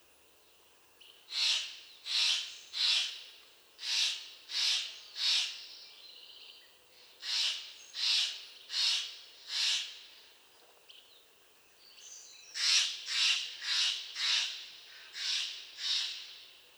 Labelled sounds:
Steller's Jay (Cyanocitta stelleri)
- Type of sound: call